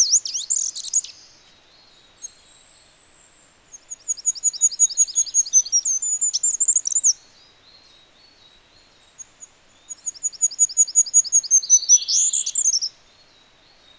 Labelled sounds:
Goldcrest (Regulus regulus)
- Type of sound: song